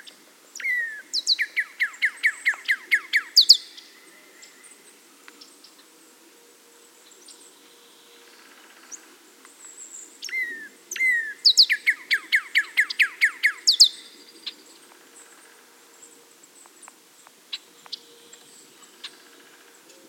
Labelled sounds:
Northern Cardinal (Cardinalis cardinalis)
- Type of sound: song